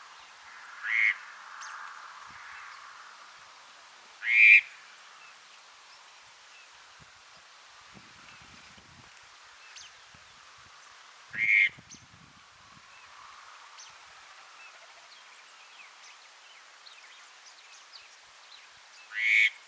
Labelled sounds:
Chalk-browed Mockingbird (Mimus saturninus)
- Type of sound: call